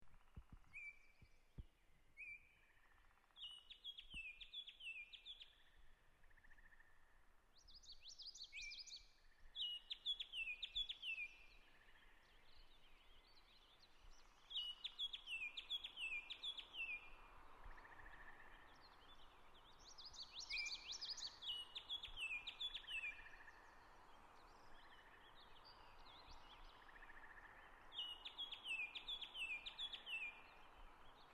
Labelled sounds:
Baltimore Oriole (Icterus galbula)
- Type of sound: song
- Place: Tolland, Tolland County, Connecticut, United States
- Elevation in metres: 140
- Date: 2011-05-21 06:00
- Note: Singing from tree beside small river. From a nearby wetland frogs are calling: Hyla versicolor and Pseudacris crucifer